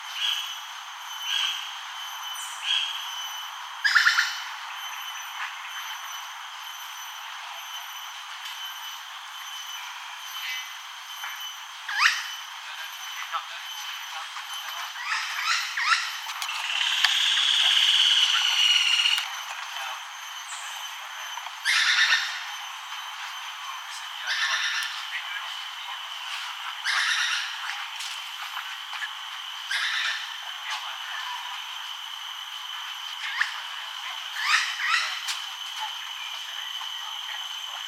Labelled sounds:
Great Slaty Woodpecker (Mulleripicus pulverulentus)
- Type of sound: flight call, song
- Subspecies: pulverulentus
- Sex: female
- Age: adult
- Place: Singapore Botanic Gardens, Singapore
- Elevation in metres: 20
- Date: 2023-03-12 12:00